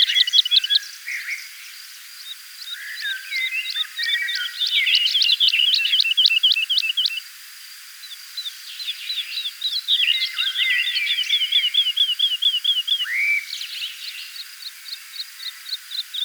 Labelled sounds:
Woodlark (Lullula arborea)
- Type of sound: song